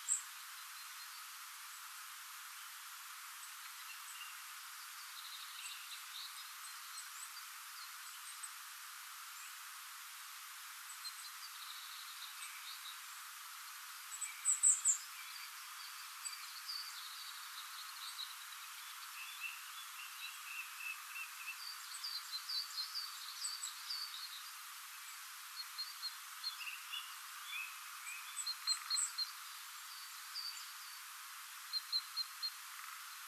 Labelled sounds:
Long-tailed Tit (Aegithalos caudatus)
- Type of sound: call